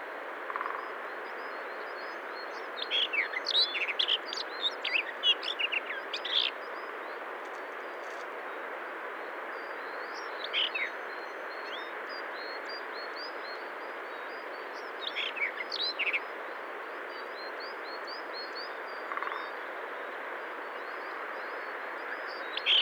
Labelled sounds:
Common Rock Thrush (Monticola saxatilis)
- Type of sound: song
- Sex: male
- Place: Georges de la Restonica, Corsica, France
- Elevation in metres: 850
- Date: 2018-04-07 08:49